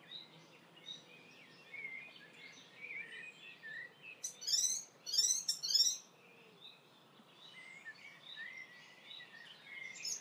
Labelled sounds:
Icterine Warbler (Hippolais icterina)
- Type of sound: song